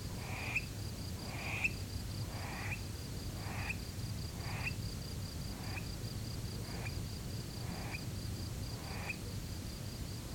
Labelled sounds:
Eurasian Stone-curlew (Burhinus oedicnemus)
- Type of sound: song